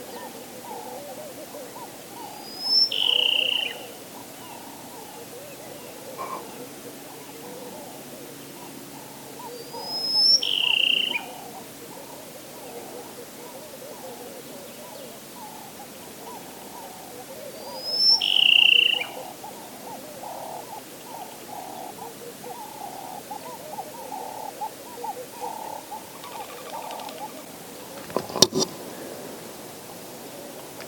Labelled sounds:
African Rock Pipit (Anthus crenatus)
- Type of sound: song